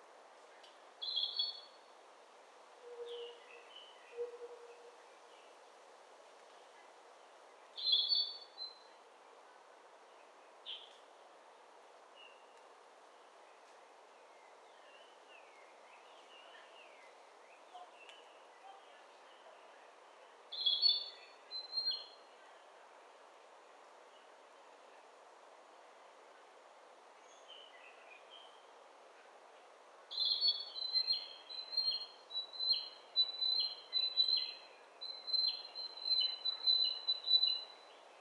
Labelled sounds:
Narcissus Flycatcher (Ficedula narcissina)
- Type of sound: song